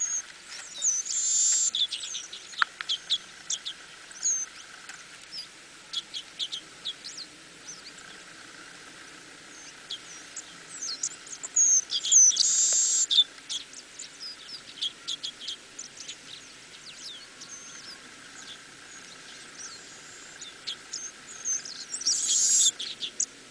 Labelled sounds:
White-browed Blackbird (Leistes superciliaris)
- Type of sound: call, flight call, song
- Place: Benedito Novo, Santa Catarina, Brazil
- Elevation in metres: 500
- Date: 2012-07-28 16:40